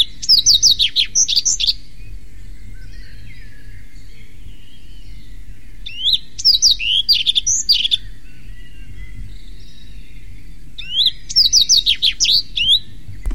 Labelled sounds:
Common Redstart (Phoenicurus phoenicurus)
- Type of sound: song